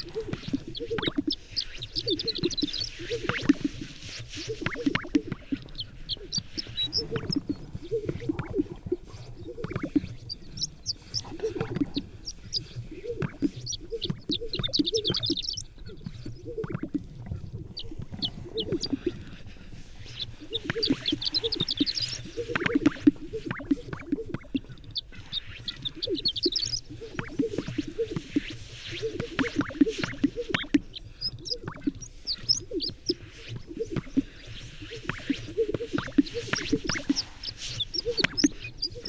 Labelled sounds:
Sage Grouse (Centrocercus urophasianus)
- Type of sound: lekking